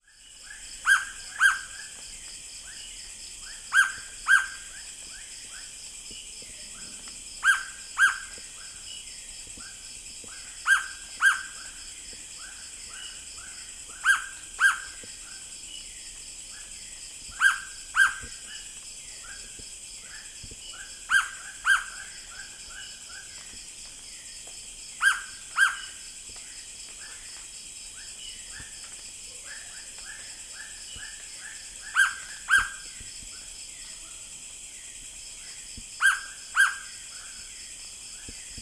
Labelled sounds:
Hooded Pitta (Pitta sordida)
- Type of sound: song
- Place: Sepilok B&b grounds, Malaysia
- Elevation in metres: 20
- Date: 2018-02-15 22:30
- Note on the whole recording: Calling from 2200 after heavy rain post-dusk. From elevated perch on edge of lush garden; easily spotlit on branch c15 feet up. Totally unaffected by torch light and continued singing throughout; still going strong and easy to see at dawn next morning. My easiest pitta ever!